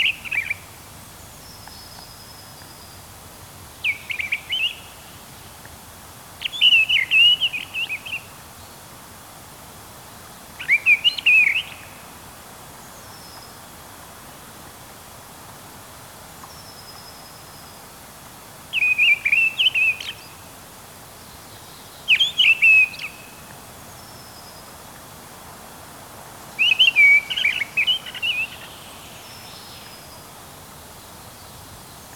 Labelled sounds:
Mistle Thrush (Turdus viscivorus)
- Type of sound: song